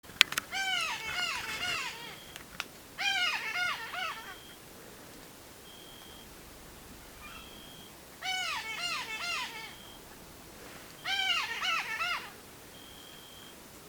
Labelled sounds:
White-capped Parrot (Pionus seniloides)
- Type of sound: song
- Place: Mesenia Santa Ines, Andes Antioquia, Colombia
- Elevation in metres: 2600
- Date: 2014-08-10 07:00